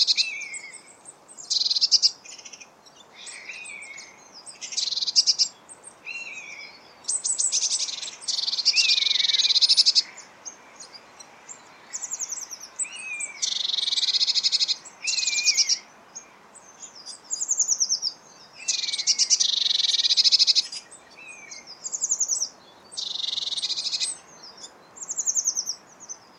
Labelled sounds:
Eurasian Blue Tit (Cyanistes caeruleus)